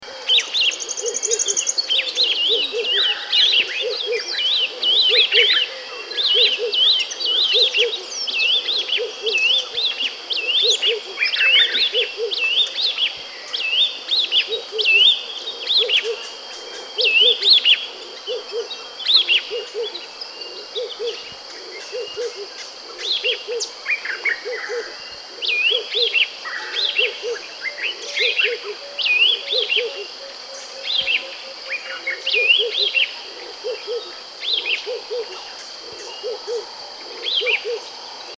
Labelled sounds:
Yellow-throated Longclaw (Macronyx croceus)
- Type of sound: call, flight call
- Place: Dzalamyama - s of lodge nr dambo, Central Region, Malawi
- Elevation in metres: 1200
- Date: 2015-11-27 07:39